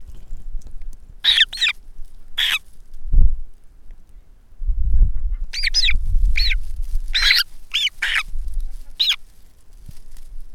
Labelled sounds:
European Shag (Gulosus aristotelis)
- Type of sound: call, hatchling or nestling
- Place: Rùm, Highland Council, Scotland, United Kingdom
- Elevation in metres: 30
- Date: 2021-06-27 14:00